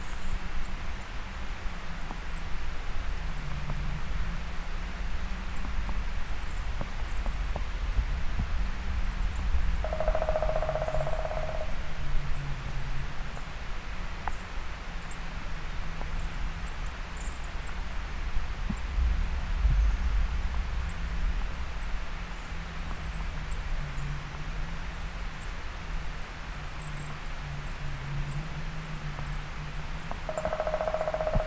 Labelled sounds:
Pileated Woodpecker (Dryocopus pileatus)
- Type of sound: call, drumming
- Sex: female, male
- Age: adult
- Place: McDonald-Dunn Forest - Old Growth Trail (near Corvallis), Benton County, Oregon, United States
- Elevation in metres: 320
- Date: 2021-03-06 10:30
- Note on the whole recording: Two pileated woodpeckers drumming in an old growth forest. Primarily golden-crowned kinglet in background. No amplification or filers applied. Recorded with Olympus LS-P4 Linear PCM Recorder